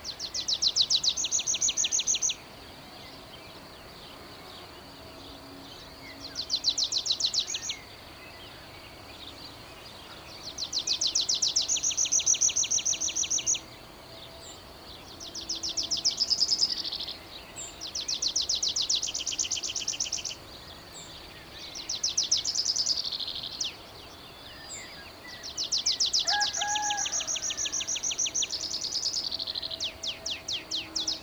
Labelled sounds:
Tree Pipit (Anthus trivialis)
- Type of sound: song